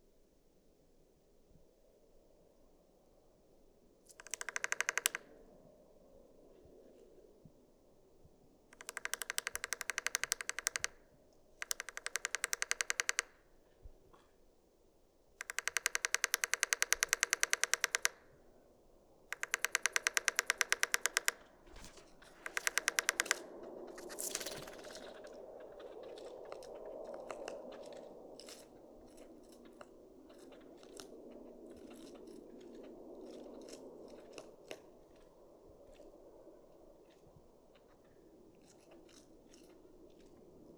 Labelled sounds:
Eurasian Three-toed Woodpecker (Picoides tridactylus)
- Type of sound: drumming